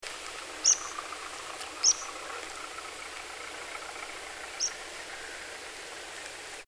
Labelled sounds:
Water Pipit (Anthus spinoletta)
- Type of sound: flight call
- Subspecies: coutellii
- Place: Varvara, Yevlakh, Azerbaijan
- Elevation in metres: 20
- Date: 2015-01-20 13:00